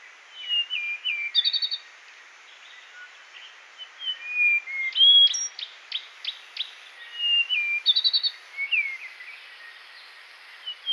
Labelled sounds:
Brown Scrub Robin (Cercotrichas signata)
- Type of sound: song